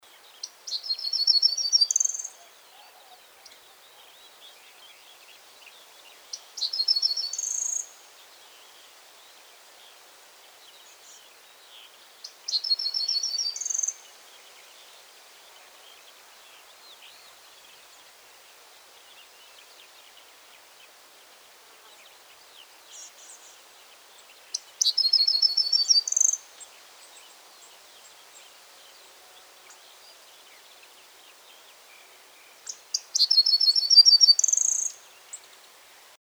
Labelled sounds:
Corn Bunting (Emberiza calandra)
- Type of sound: song
- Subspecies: calandra
- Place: Bebertal, Sachsen-Anhalt, Germany
- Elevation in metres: 100
- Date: 2008-06-27 20:00
- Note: mixed singer (Emberiza calandra + Emberiza citrinella)